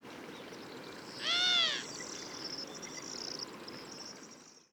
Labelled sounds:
Eurasian Collared Dove (Streptopelia decaocto)
- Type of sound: call
- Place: PN de Monfrague, Extremadura, Spain
- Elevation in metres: 280
- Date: 2013-04-03 19:49